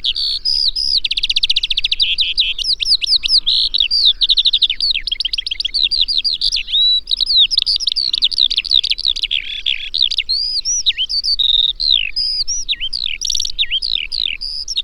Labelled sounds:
Eurasian Skylark (Alauda arvensis)
- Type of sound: song